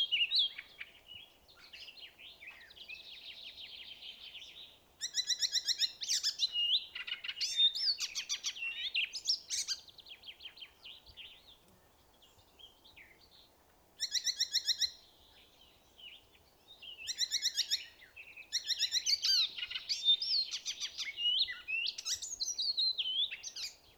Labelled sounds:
Icterine Warbler (Hippolais icterina)
- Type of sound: song